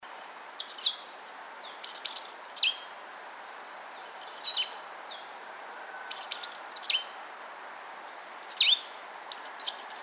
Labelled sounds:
White-naped Brushfinch (Atlapetes albinucha)
- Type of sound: song
- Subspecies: albinucha
- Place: km 2, Ocosingo Highway, Chiapas, Mexico
- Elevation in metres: 2440
- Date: 2009-03-16 06:59
- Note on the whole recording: Response to playback. In a patch of dense scrubby undergrowth in pine-dominated forest